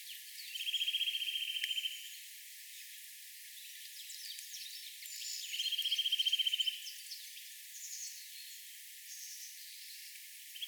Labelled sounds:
European Goldfinch (Carduelis carduelis)